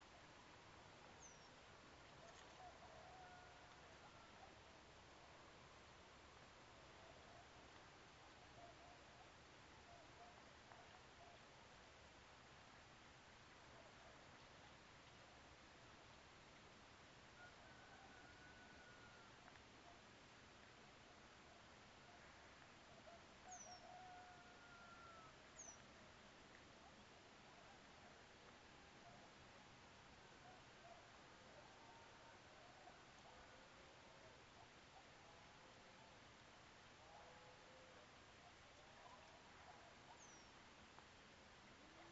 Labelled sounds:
Eurasian Penduline Tit (Remiz pendulinus)
- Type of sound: call
- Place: Vurnarskiy rayon, Chuvashia, Russian Federation
- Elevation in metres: 100
- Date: 2013-08-18 07:00